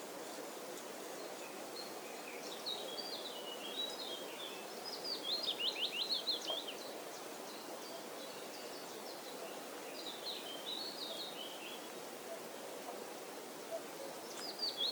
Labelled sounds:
Eurasian Blackcap (Sylvia atricapilla)